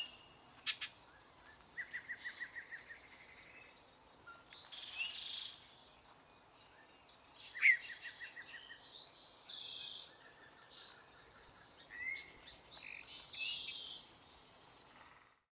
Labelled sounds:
Yellow-breasted Chat (Icteria virens)
- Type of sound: song